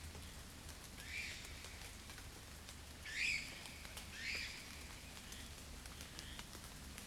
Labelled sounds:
White-winged Magpie (Urocissa whiteheadi)
- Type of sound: call
- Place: Nonggang Natural Reserve, Guangxi, China
- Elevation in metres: 420
- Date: 2023-08-04 10:00